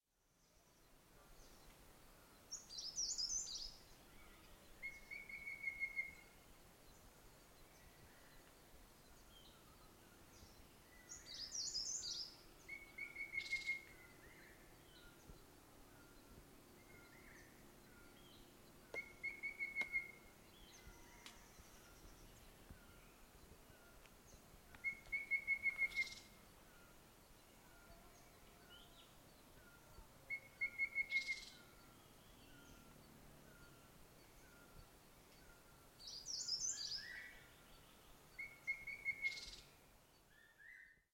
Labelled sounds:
Golden Babbler (Cyanoderma chrysaeum)
- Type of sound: song
- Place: Kanpetlet, Mindat, Chin State, Myanmar
- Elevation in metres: 1800
- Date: 2016-04-01 17:30
- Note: 1800m. Bird singing whilst motionless on middle layer branch. Several others nearby as part of same flock